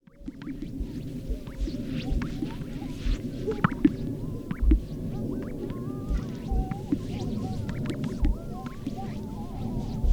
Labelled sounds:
Sage Grouse (Centrocercus urophasianus)
- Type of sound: Leking display, song
- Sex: male
- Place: Grouse lek, Jackson County, Colorado, United States
- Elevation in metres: 2600
- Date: 2017-04-30 5:30
- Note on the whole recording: Leking display. 1:15-1:20 is a male taking flight from the leking grounds. Two males fighting 1:26-1:39